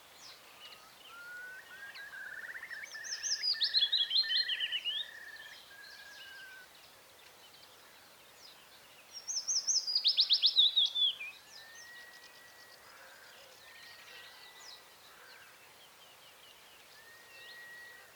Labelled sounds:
Willow Warbler (Phylloscopus trochilus)
- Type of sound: drumming, song
- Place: Graignes-Mesnil-Angot, Manche, Normandie, France
- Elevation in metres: 0
- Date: 2018-04-28 06:58